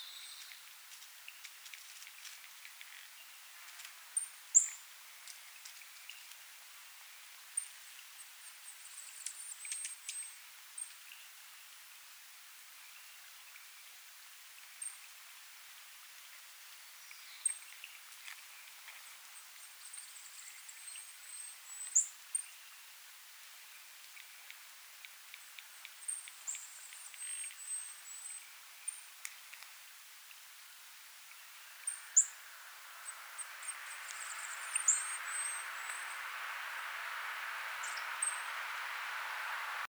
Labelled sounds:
Kalinowski's Chat-Tyrant (Silvicultrix spodionota)
- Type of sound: call